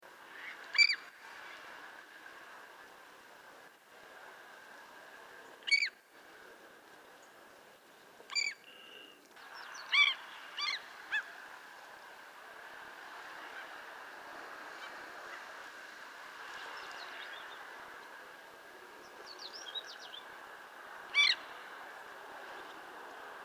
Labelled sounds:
Royal Tern (Thalasseus maximus)
- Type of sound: call
- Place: Laguna San Ignacio, Baja California Sur, Mexico
- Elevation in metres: 0
- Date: 2021-04-24 08:04